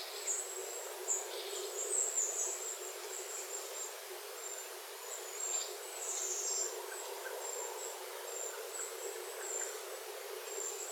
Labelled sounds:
Long-tailed Tit (Aegithalos caudatus)